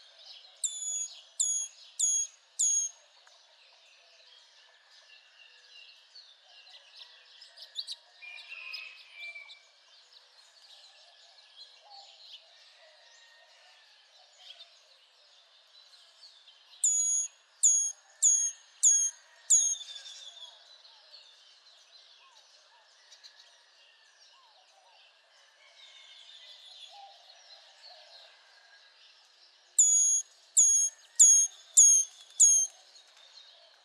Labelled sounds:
Violet-crowned Hummingbird (Leucolia violiceps)